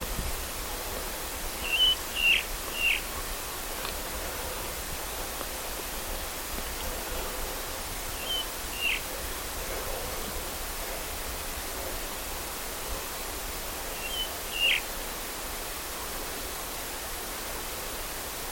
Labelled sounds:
Kessler's Thrush (Turdus kessleri)
- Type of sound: song
- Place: Kanda Shan Pass, Qinghai, China
- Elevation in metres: 4300
- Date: 2014-07-07 10:30